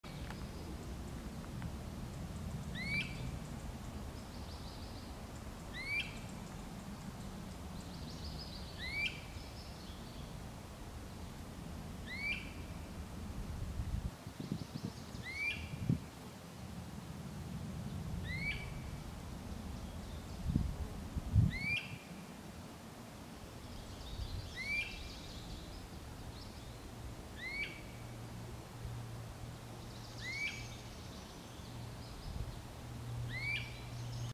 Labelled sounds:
Great Crested Flycatcher (Myiarchus crinitus)
- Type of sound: call
- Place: Grater Woods Conservation Area, Merrimack, Hillsborough County, New Hampshire, United States
- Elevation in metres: 90
- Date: 2018-05-04 17:30
- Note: Bird was sitting in a tree along the path, habitat was forest bordering wetland and open water